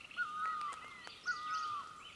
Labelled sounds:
Great Barbet (Psilopogon virens)
- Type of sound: call
- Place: Fakim, Kiphire, Nagaland, India
- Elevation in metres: 1922
- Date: 2016-05-03 07:30
- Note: 24 years old shifting cultivation fallow near Fakim village, Nagaland